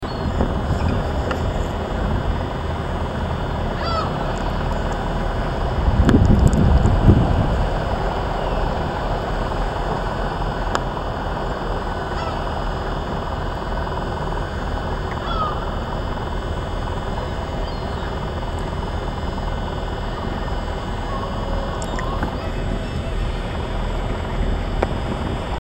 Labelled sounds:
Black-tailed Gull (Larus crassirostris)
- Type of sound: call
- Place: Choshi, Japan
- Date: 2003-04-06